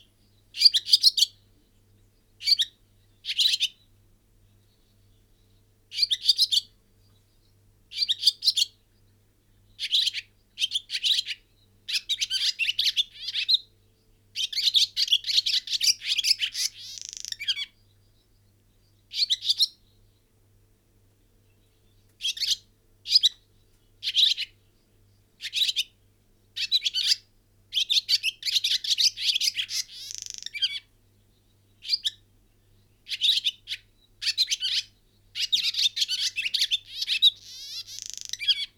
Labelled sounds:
Barn Swallow (Hirundo rustica)
- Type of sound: song